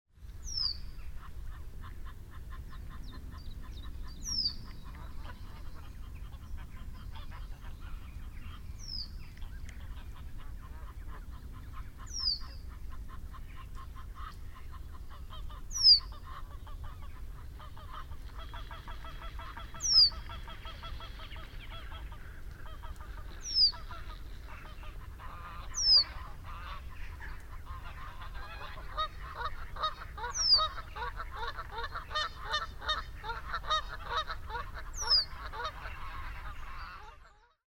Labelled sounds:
Common Reed Bunting (Emberiza schoeniclus)
- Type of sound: call
- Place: Kleiputten Stuivekenskerke, West-Vlaanderen, Belgium
- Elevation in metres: 0
- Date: 2021-03-02 12:00